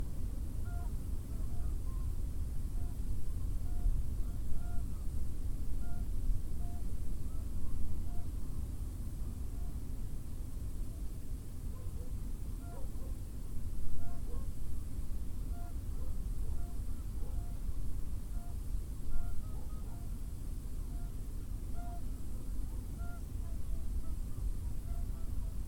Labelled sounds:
Whooper Swan (Cygnus cygnus)
- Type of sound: call, flight call, nocturnal flight call
- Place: Filey, North Yorkshire, England, United Kingdom
- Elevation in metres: 40
- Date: 2021-03-22 01:07